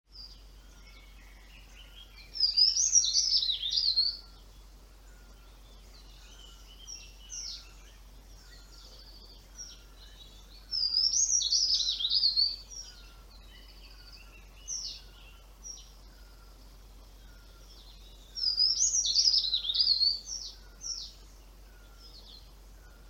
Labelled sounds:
Scaly-breasted Cupwing (Pnoepyga albiventer)
- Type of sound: song
- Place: Loleygaon, West Bengal, India
- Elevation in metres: 1700
- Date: 2018-04-16 05:43